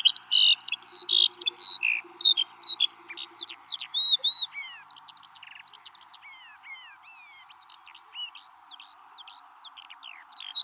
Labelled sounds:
Eurasian Skylark (Alauda arvensis)
- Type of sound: song